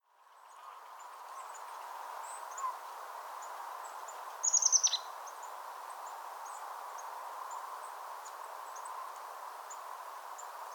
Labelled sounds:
European Crested Tit (Lophophanes cristatus)
- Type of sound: call
- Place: Sandemar, Sweden
- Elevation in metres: 10
- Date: 2021-01-24 10:30
- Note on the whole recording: Single bird feeding against backdrop of displaying Goldeneye